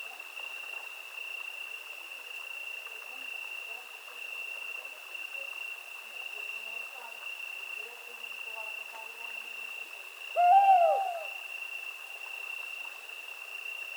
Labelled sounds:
Tawny Owl (Strix aluco)
- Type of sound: call